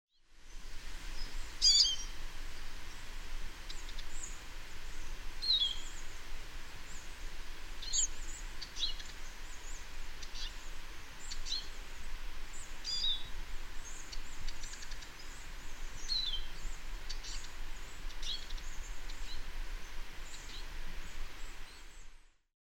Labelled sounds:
Eurasian Siskin (Spinus spinus)
- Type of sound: call
- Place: Treignes, Namur, Belgium
- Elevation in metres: 280
- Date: 2022-01-24 11:30